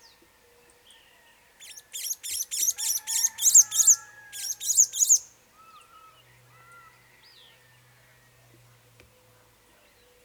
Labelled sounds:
Lesser Antillean Bullfinch (Loxigilla noctis)
- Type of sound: song